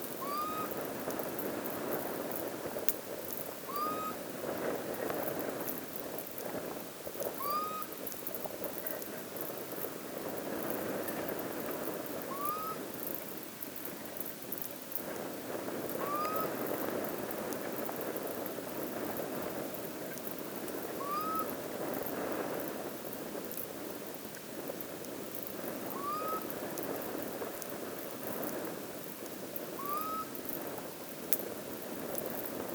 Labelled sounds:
Little Owl (Athene noctua)